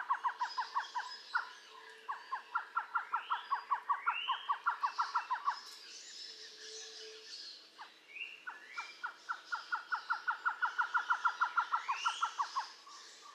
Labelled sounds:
Citreoline Trogon (Trogon citreolus)
- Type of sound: song